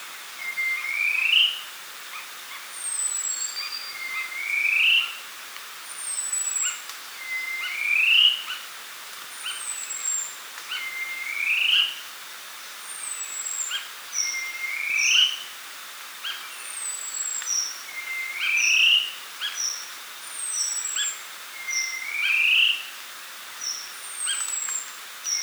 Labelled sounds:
Great Shortwing (Heinrichia calligyna)
- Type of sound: song
- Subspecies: picta
- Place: Wolo, Kolaka Regency, South East Sulawesi, Indonesia
- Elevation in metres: 1890
- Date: 2018-09-19 06:32
- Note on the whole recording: [Distinctive and should probably be recognised as a separate species]